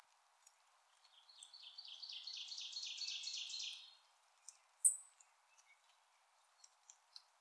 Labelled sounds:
Ovenbird (Seiurus aurocapilla)
- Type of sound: song
- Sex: male
- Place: Haines Junction, Yukon, Canada
- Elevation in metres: 750
- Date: 2021-06-01 05:15